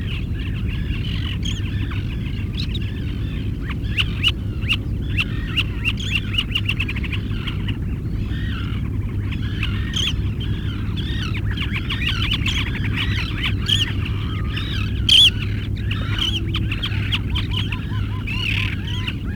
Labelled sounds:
Semipalmated Plover (Charadrius semipalmatus)
- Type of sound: call